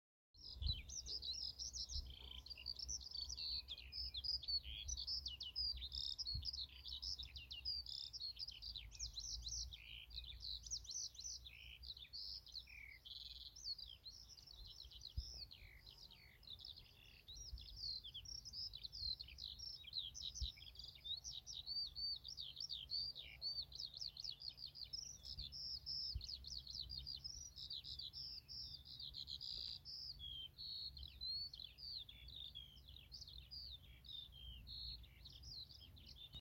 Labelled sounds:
Eurasian Skylark (Alauda arvensis)
- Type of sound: song
- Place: Celico, Province of Cosenza, Calabria, Italy
- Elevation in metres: 1200
- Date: 2022-05-24 16:00